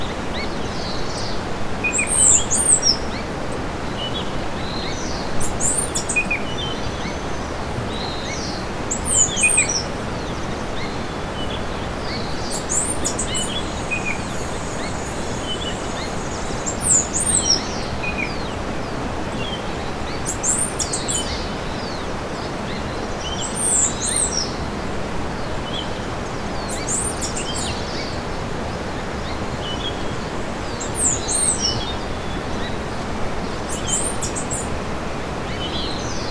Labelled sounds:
White-browed Brushfinch (Arremon torquatus)
- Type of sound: song
- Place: Keara, La Paz, BO, Bolivia
- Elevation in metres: 4100
- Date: 2006-10-05 06:30
- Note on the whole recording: Habitat: Chusquea, edge of Rio Keara. Weather: Cold, variable, overcast. Perch height: ?m. Distance to observer: 40m. Id-ed by: Voice. Sex of main vocalizer: M?. Number vocalizing: 1